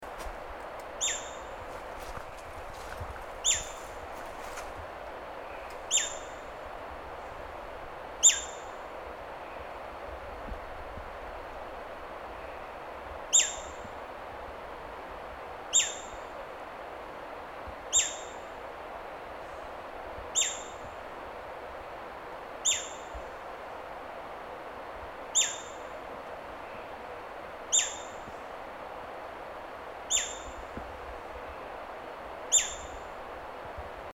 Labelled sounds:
Russet-winged Spadebill (Platyrinchus leucoryphus)
- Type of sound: call
- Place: Caraguatatuba, Caraguatatuba, São Paulo, Brazil
- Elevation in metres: 70
- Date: 2022-06-12 16:30